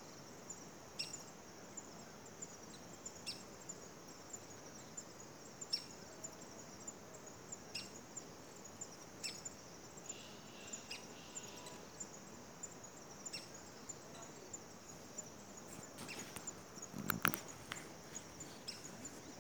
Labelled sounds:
Indian Spotted Creeper (Salpornis spilonota)
- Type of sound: call